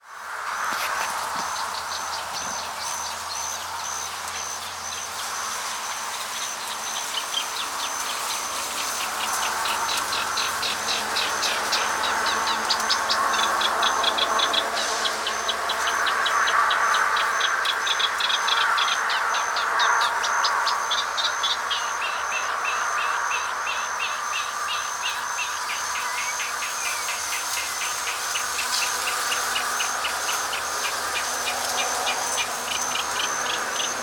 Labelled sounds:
African Reed Warbler (Acrocephalus baeticatus)
- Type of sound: song
- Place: Jijel Province, Algeria
- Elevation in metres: 10
- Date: 2018-06-02 17:00
- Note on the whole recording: Ssp. ambiguus. Determination based on geographical range. This formerly unrecognized taxon has recently been assigned to African Reed Warbler by IOC (previously birds in this area belonged to Eurasian Reed Warbler). Song is similar to Eurasian, although I think you can hear a bit more variation and imitations, and longer repetitions (but I'm not sure). Same bird as XC420403, XC418821 and XC418820